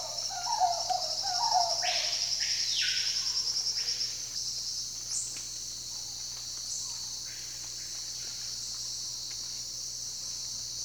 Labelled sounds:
Marbled Wood Quail (Odontophorus gujanensis)